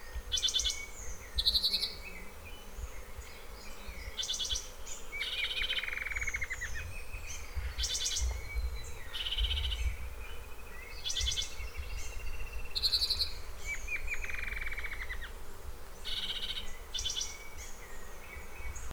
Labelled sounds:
Green-chinned Euphonia (Euphonia chalybea)
- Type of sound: song